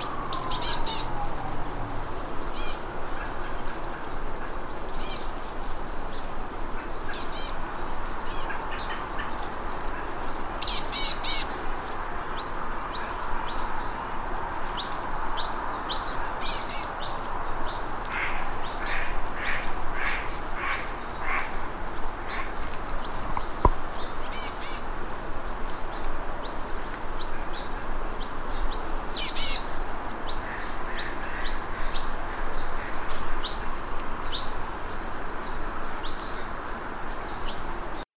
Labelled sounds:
Chestnut-backed Chickadee (Poecile rufescens)
- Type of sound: call